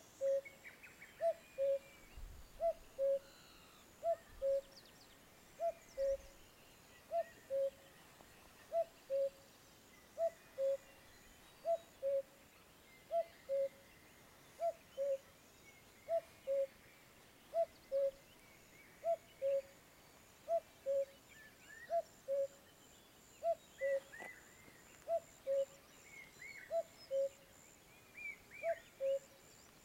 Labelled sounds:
Common Cuckoo (Cuculus canorus)
- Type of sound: call